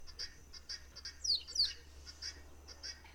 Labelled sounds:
African Pied Wagtail (Motacilla aguimp)
- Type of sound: call
- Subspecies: vidua
- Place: New Debiso, Bia West, Western Region, Ghana
- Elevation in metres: 200
- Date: 2001-01-21 08:00
- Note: No modification. Near the New Debiso entrance of Bia NP, but no exact coordinates. The guineafowl were domesticated birds from a farmyard